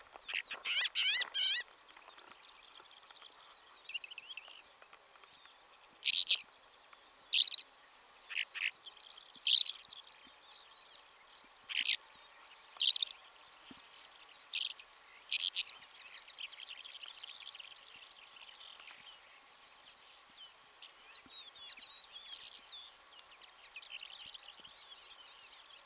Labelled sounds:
Calandra Lark (Melanocorypha calandra)
- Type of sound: call, flight call, various calls
- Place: Campo de Belchite (near Codo), Zaragoza, Aragon, Spain
- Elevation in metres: 260
- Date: 2022-05-17 20:00